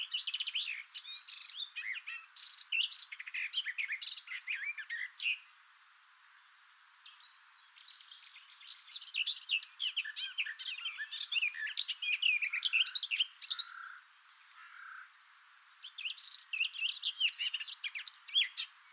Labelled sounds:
Garden Warbler (Sylvia borin)
- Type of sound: song
- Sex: male
- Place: Plouharnel, Morbihan, Bretagne, France
- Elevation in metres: 10
- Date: 2023-04-18 12:30
- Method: in the hand